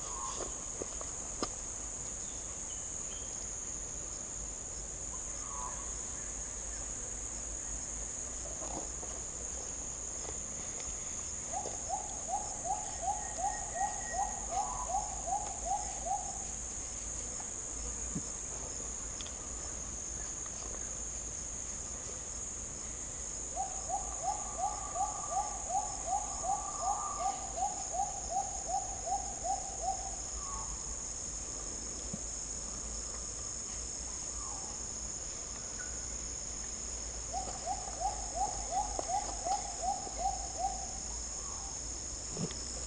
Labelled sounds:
Amboyna Cuckoo-Dove (Macropygia amboinensis)
- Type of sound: song